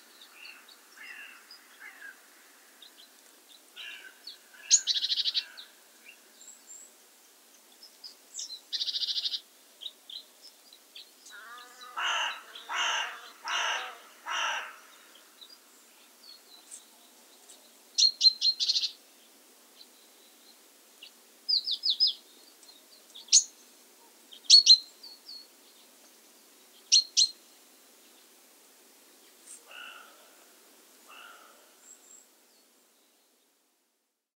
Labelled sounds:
Great Tit (Parus major)
- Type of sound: call